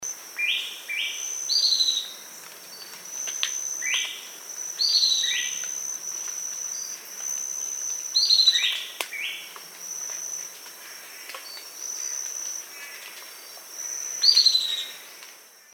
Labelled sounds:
Scaled Antbird (Drymophila squamata)
- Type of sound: st3 descending trill
- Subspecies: squamata
- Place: Jaqueira Private Reserve, State of Pernambuco, Brazil
- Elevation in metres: 700
- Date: 2004-03-23 06:56